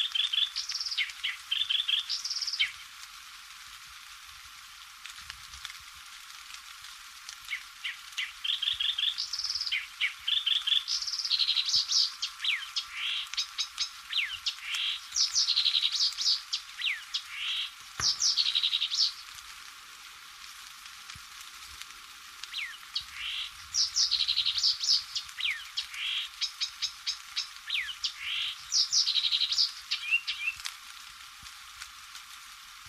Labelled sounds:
Blyth's Reed Warbler (Acrocephalus dumetorum)
- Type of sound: song